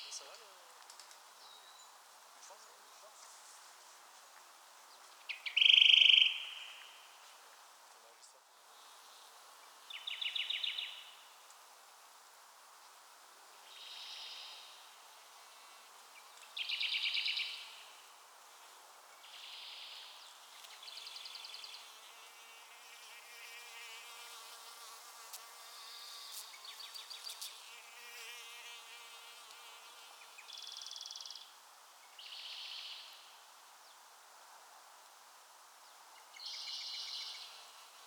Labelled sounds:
Radde's Warbler (Phylloscopus schwarzi)
- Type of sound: song